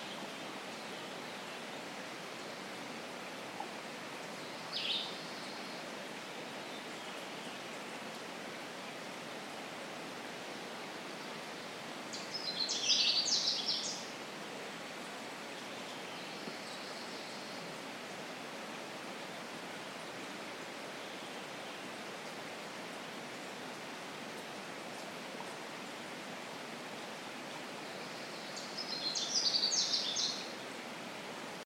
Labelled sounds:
Canada Warbler (Cardellina canadensis)
- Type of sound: song